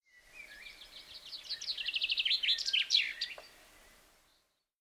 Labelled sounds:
Common Chaffinch (Fringilla coelebs)
- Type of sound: song
- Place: Pevestorfer Wiesen, Hoehbeck, Niedersachsen, Germany
- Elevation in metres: 20
- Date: 2016-05-04 20:00